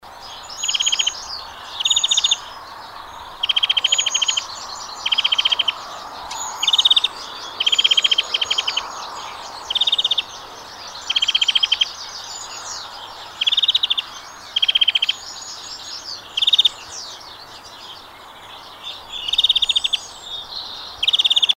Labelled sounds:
European Greenfinch (Chloris chloris)
- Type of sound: call
- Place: Champany Inn, Linlithgow, Falkirk, Scotland, United Kingdom
- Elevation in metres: 70
- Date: 2013-05-10 06:00